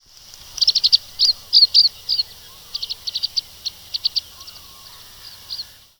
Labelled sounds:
Meadow Pipit (Anthus pratensis)
- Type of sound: call
- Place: Vinderup, Holstebro Municipality, Central Denmark Region, Denmark
- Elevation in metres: 0
- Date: 2024-03-25 13:25